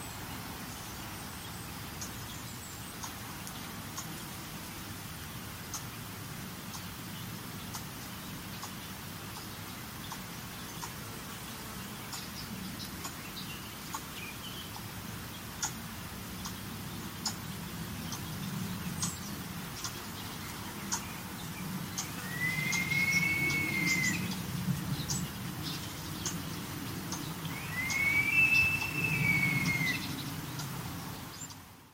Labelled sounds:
European Honey Buzzard (Pernis apivorus)
- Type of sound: call